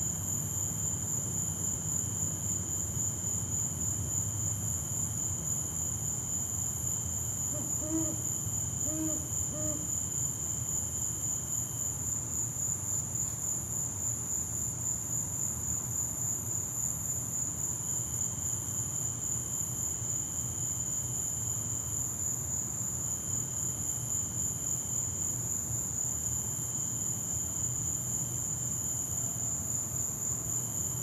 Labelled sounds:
Great Horned Owl (Bubo virginianus)
- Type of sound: song